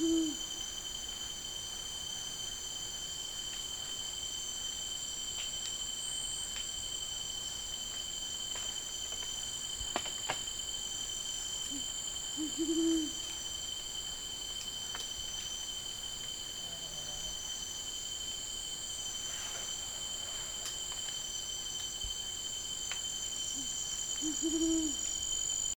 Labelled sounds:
Brown Wood Owl (Strix leptogrammica)
- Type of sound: song